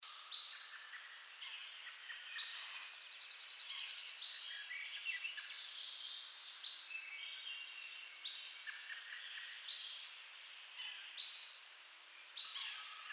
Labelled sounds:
Broad-winged Hawk (Buteo platypterus)
- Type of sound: call
- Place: Heather-Dina Provincial Park, near Mackenzie, British Columbia, Canada
- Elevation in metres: 700
- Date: 2014-06-21 04:52
- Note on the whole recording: 1st recording of this individual